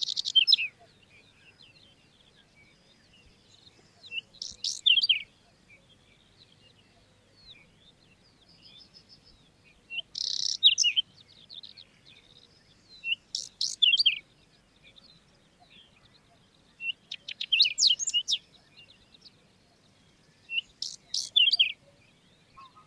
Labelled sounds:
Whinchat (Saxicola rubetra)
- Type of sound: song